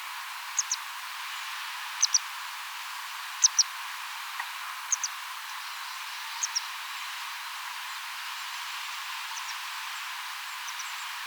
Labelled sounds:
Grey Wagtail (Motacilla cinerea)
- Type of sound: call
- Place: Baikal Ringing Station, Tankhoy, Irkutsk, Russian Federation
- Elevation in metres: 440
- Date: 2018-05-24 05:13